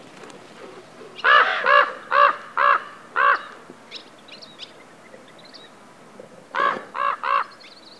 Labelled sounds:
Northern Raven (Corvus corax)
- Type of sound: call,begging call
- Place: Buenos Aires NWR HQ, Pima County, Arizona, United States
- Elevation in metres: 1100
- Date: 2015-05-29 17:45
- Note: Adult calling as it left the nest. Young can be heard calling behind it during first call. Second set of calls from adult as it was flying away